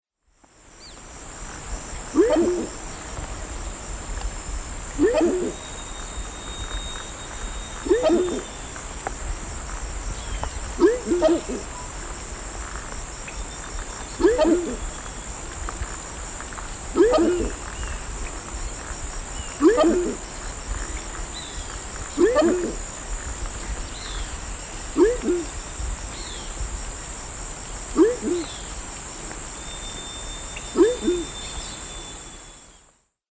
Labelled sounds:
Horned Screamer (Anhima cornuta)
- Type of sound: call
- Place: Pastaza: Kapawi area, left bank Río Pastaza, Ecuador
- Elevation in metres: 250